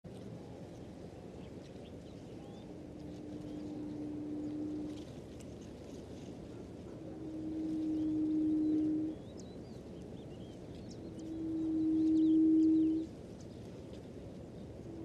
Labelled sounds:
Common Buttonquail (Turnix sylvaticus)
- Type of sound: song
- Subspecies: sylvaticus
- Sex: female
- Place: sidi moussa-oualidia, el jadida, marruecos, Morocco
- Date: 2017-06-22
- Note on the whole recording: Sesión 1 de canto de una hembra de torillo. El día 19 acudimos a una localidad donde cantaba una hembra muy activa que además se cambiaba mucho de sitio para cantar. El día 22 volvimos a repetir lugar por si había más de una hembra o era un solo ejemplar muy vocal. Nunca se puede confirmar totalmente pero parecía haber un solo territorio ocupado por hembra que en este caso fue grabada en un cañaveral, de ahí el ruido que se oye al agitar el viento las plantas. Seguramente, entonces, estas voces corresponden a la misma hembra del día 19 de junio. El torillo andaluz tiene una interesante inversión en los papeles sexuales poco frecuente en las aves, ya que la hembra, que es más colorida y casi un tercio mayor que el macho, canta y defiende el territorio mientras que él es quien incuba y cuida de los polluelos